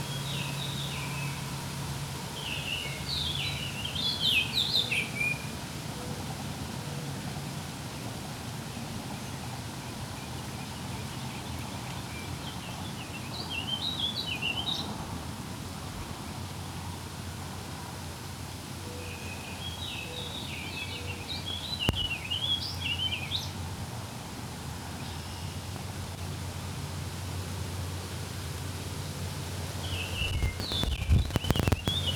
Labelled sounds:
Warbling Vireo (Vireo gilvus)
- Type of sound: song